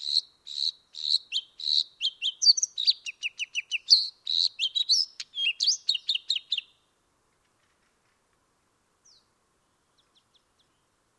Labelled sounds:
Bluethroat (Luscinia svecica)
- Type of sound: song